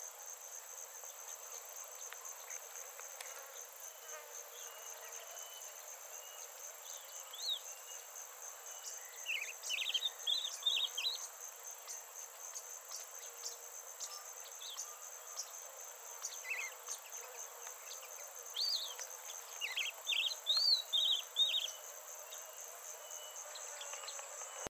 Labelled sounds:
Masked Gnatcatcher (Polioptila dumicola)
- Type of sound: female song?